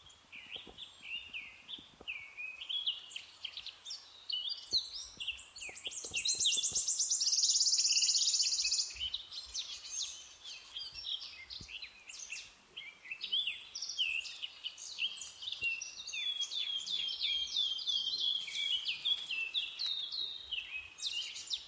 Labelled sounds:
Wood Warbler (Phylloscopus sibilatrix)
- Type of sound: song